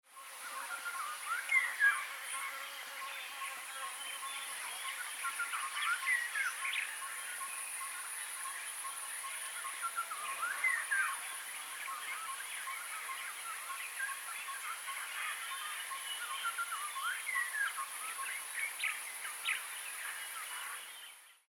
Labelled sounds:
Rwenzori Hill Babbler (Sylvia atriceps)
- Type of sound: song
- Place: Ruhija, Bwindi Impenetrable Forest, Kisoro, Western Region, Uganda
- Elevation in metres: 2400
- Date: 2015-02-26 08:32